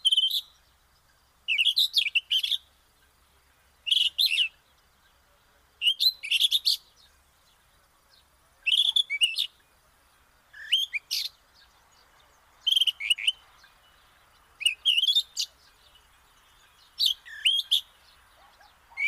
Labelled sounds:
Rufous-tailed Scrub Robin (Cercotrichas galactotes)
- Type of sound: song